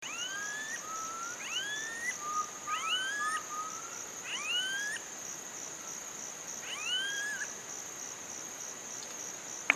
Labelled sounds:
Smooth-billed Ani (Crotophaga ani)
- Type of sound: song
- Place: Porto Estrela, Mato Grosso, Brazil
- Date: 2017-08-28 17:30